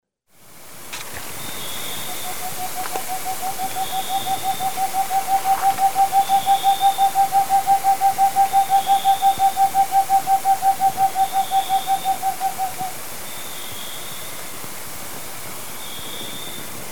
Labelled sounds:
Rufescent Screech Owl (Megascops ingens)
- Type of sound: song
- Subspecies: ingens
- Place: San Martín: 'Abra Patricia camp 1', ca. 25 km ENE of Florida, Peru
- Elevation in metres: 1700